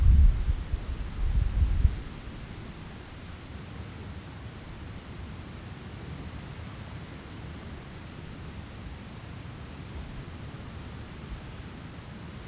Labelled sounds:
Blackpoll Warbler (Setophaga striata)
- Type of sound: flight call
- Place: Westport, Bristol, Massachusetts, United States
- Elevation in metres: 0
- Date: 2013-09-19 06:30